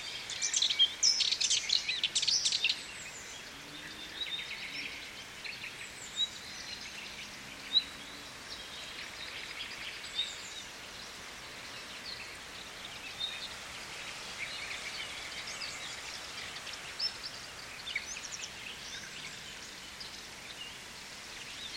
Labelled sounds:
Eastern Subalpine Warbler (Curruca cantillans)
- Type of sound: song